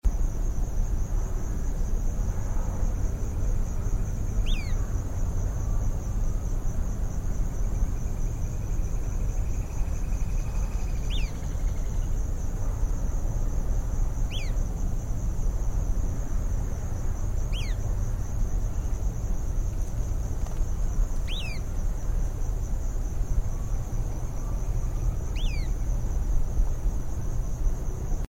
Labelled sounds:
Long-tailed Tyrant (Colonia colonus)
- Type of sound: call
- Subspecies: colonus
- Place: Mata Ulbra, Palmas, Tocantins, Brazil
- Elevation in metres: 240
- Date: 2010-09-07